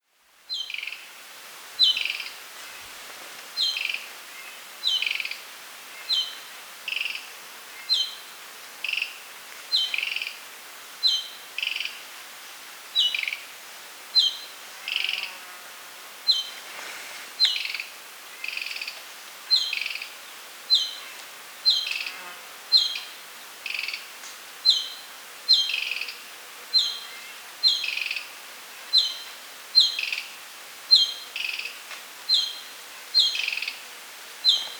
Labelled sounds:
Mugimaki Flycatcher (Ficedula mugimaki)
- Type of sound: call
- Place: Huay Laeng Royal Project, Wiang Kaen District, Chiang Rai, Thailand
- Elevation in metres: 1200
- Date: 2023-01-01 15:17
- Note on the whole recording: The bird worked its way up through a large tree along a high ridge to the canopy top